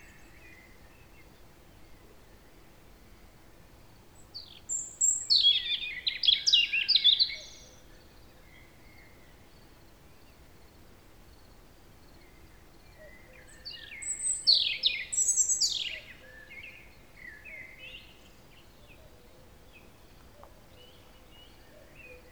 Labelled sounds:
European Robin (Erithacus rubecula)
- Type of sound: song